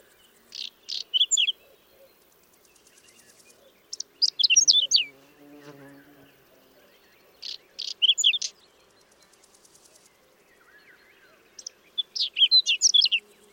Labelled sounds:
Whinchat (Saxicola rubetra)
- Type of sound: song